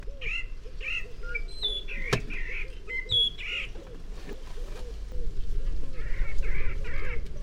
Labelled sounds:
Hildebrandt's Starling (Lamprotornis hildebrandti)
- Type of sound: call
- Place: Taita Salt lick Safari Lodge, Taita-Taveta County, Kenya
- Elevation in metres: 900
- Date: 2022-11-22 16:00